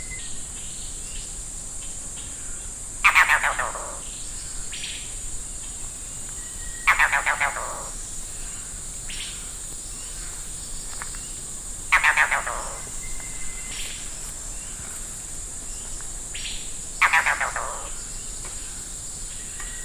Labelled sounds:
Red-bearded Bee-eater (Nyctyornis amictus)
- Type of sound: song
- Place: Kaeng Krachan National Park, Km 30-32 past Panoenthung Campsite, Phetchaburi, Thailand
- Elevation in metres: 900
- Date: 2015-04-28 10:30